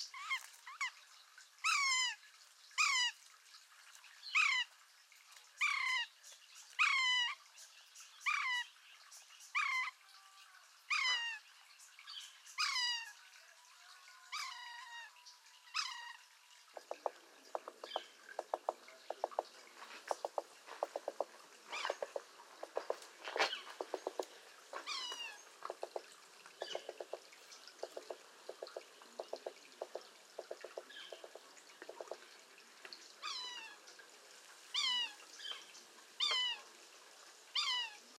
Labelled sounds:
Red-naped Sapsucker (Sphyrapicus nuchalis)
- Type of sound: call